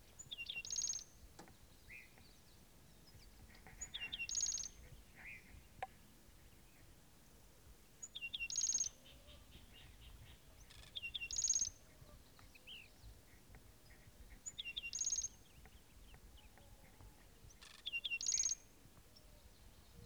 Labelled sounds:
Black-throated Sparrow (Amphispiza bilineata)
- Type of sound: song